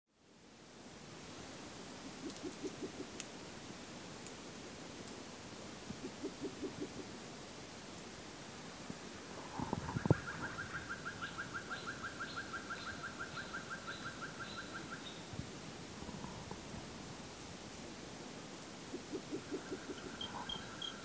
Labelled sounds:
Spectacled Owl (Pulsatrix perspicillata)
- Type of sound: song
- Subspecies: chapmani
- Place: Reserva Natural La Ceiba (Zapotillo - Loja) Cabeza de Toro, Ecuador
- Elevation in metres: 460
- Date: 2014-02-12 06:00